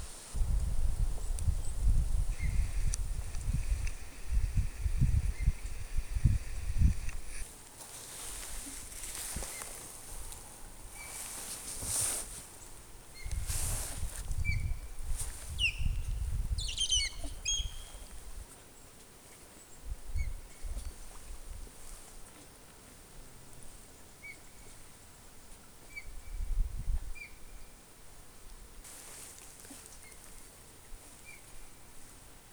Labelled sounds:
Western Osprey (Pandion haliaetus)
- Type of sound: call